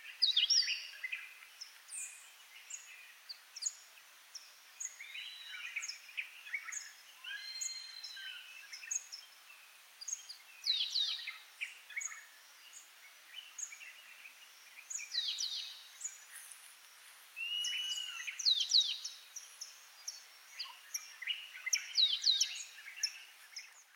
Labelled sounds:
African Pied Wagtail (Motacilla aguimp)
- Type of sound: call
- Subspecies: vidua
- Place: Maruri, Nairobi, Kenya
- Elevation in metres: 1600
- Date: 2015-12-06 17:30
- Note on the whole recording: Three birds together, first calling in flight, then when perched in a dead tree